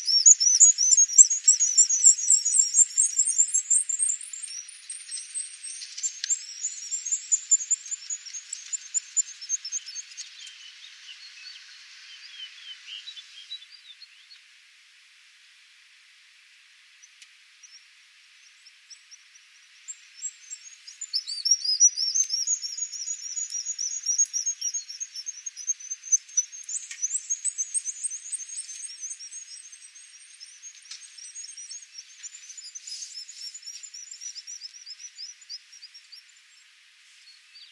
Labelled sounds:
Black Guillemot (Cepphus grylle)